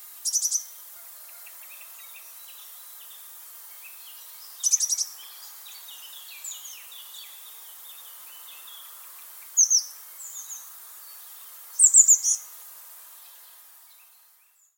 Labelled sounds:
Eurasian Blue Tit (Cyanistes caeruleus)
- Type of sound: song
- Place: Estuário do Âncora, Caminha, Viana do Castelo, Portugal
- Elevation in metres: 0
- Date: 2022-07-09 06:41